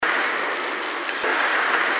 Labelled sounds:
Andean Negrito (Lessonia oreas)
- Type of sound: mechanical
- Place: Lagunas de Huacarpay, Cusco, Peru
- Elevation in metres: 3100
- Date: 2011-11-12 12:00
- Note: What may be a flight display from a male, presumably produced by the modified primaries. Short grass edge by marsh